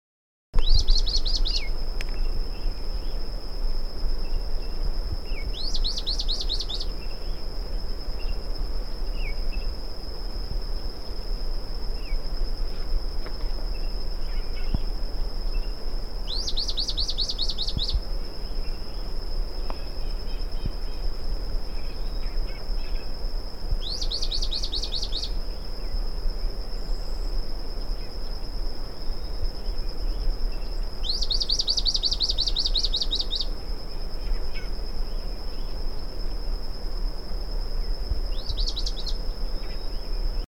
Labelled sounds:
Bran-colored Flycatcher (Myiophobus fasciatus)
- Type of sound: song
- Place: just below Laquipampa, Ferrenafe, Lambayeque, Peru
- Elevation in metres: 1000
- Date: 2006-02-14 16:34